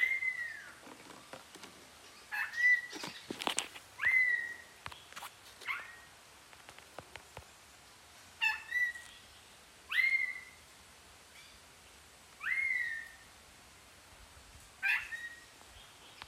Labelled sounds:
Neumann's Starling (Onychognathus neumanni)
- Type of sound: call